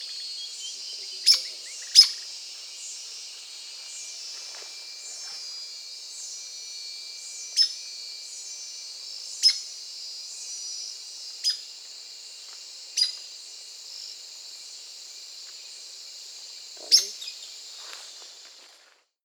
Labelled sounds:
Black-tailed Leaftosser (Sclerurus caudacutus)
- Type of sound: call
- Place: Reserva Natural Palmarí, Rio Javarí, AM, Brazil
- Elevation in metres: 80
- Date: 2020-09-23 08:30
- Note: Same as XC591387